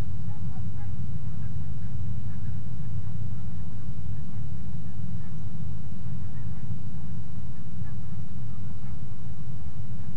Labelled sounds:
Barnacle Goose (Branta leucopsis)
- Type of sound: flight call